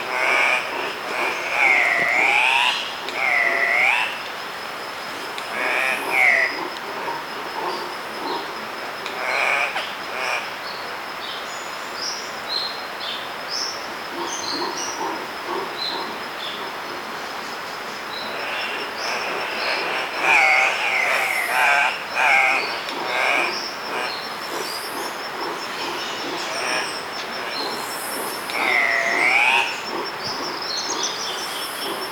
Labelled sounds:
Andean Cock-of-the-rock (Rupicola peruvianus)